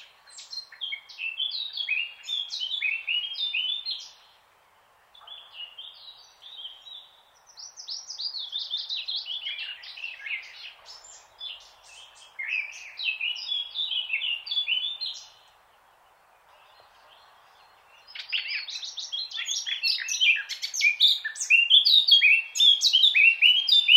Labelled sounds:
Eurasian Blackcap (Sylvia atricapilla)
- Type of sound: song